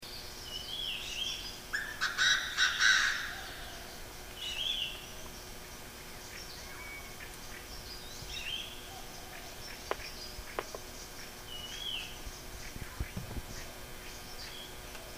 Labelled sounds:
Chinese Francolin (Francolinus pintadeanus)
- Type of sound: call, song
- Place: Sorng Rokavorn Community Forest, Oddar Meanchey Province, Cambodia
- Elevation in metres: 50
- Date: 2010-11-23 07:15